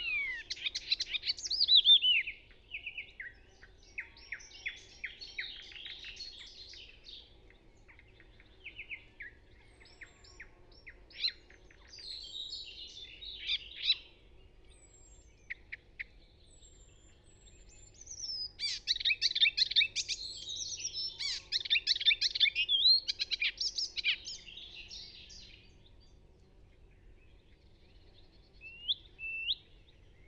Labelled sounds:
Icterine Warbler (Hippolais icterina)